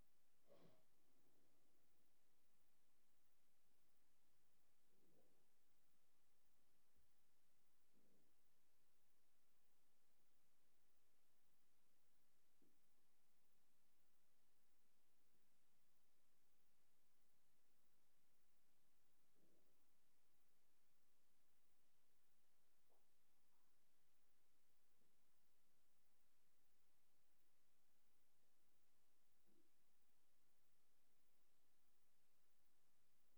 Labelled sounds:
Stal's Saddle Bush-cricket (Lluciapomaresius stalii)
- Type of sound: calling song